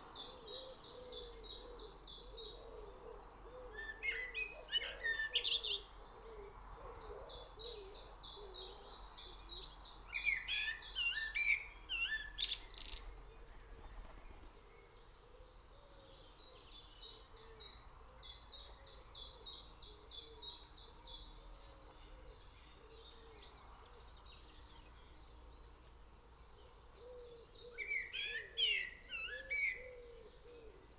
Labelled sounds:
Common Chiffchaff (Phylloscopus collybita)
- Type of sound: song